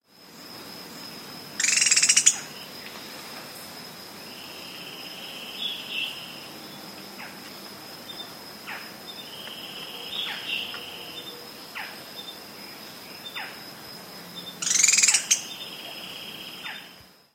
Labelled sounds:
'Serra do Lontras' Treehunter (Heliobletus sp)
- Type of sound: song
- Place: RPPN Serra Bonita, Camacan, BA, Brazil
- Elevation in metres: 850
- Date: 2017-03-02 10:00
- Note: An Hemitriccus-like call. The species seems to be less vocal than Sharp-billed Treehunter. I got two timid responses after playback